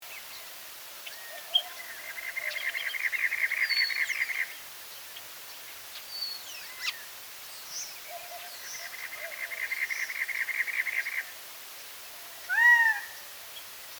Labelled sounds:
Cactus Wren (Campylorhynchus brunneicapillus)
- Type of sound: song
- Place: Cibola, La Paz County, Arizona, United States
- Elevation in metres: 70
- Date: 2020-05-05 06:00